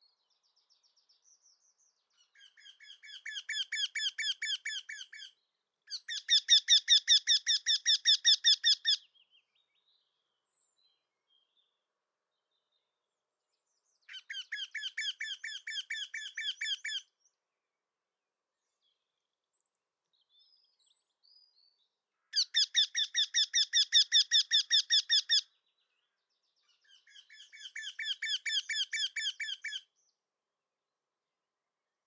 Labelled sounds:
Eurasian Wryneck (Jynx torquilla)